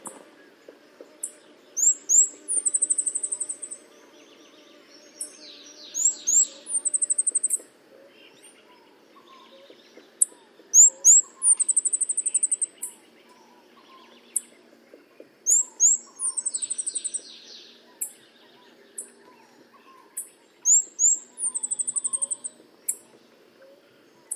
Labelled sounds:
Sao Francisco Sparrow (Arremon franciscanus)
- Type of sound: call, song
- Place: Caetité, state of Bahia, 5 Km south from Brejinho das Ametistas, Brazil
- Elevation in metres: 950
- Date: 2017-03-26 07:30